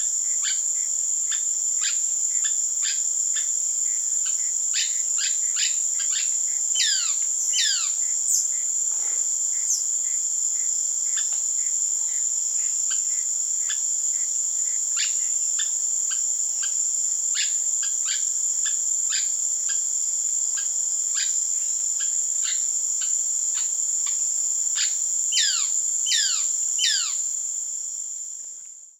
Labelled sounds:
Ochre-bellied Flycatcher (Mionectes oleagineus)
- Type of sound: song